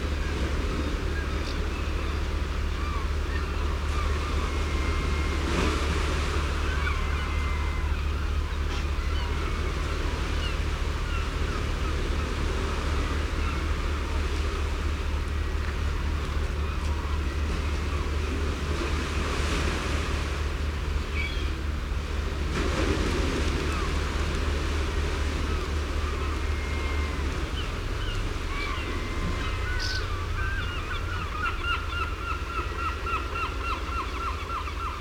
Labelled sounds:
Common House Martin (Delichon urbicum)